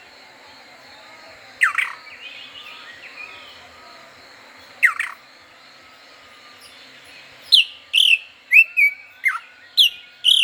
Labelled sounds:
Spotted Palm Thrush (Cichladusa guttata)
- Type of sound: song
- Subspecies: guttata
- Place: Nchorora Spring, Lake Bogoria, Kenya
- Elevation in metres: 1000
- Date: 2018-11-04 06:00